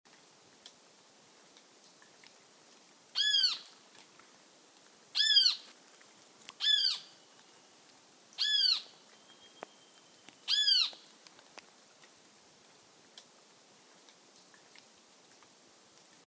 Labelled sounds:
Ocellated Tapaculo (Acropternis orthonyx)
- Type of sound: call
- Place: Cerro Gabinete, Colombia
- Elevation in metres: 2500
- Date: 2021-10-22 08:30